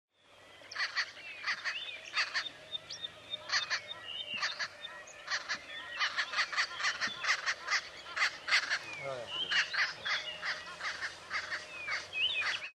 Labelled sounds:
Arrow-marked Babbler (Turdoides jardineii)
- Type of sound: call
- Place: Ladysmith area, Kwazulu-Natal, South Africa
- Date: 2014-10-27 08:00